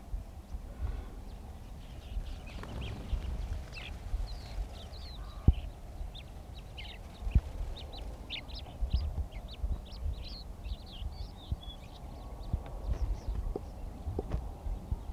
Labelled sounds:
Grey-backed Sparrow-Lark (Eremopterix verticalis)
- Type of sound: call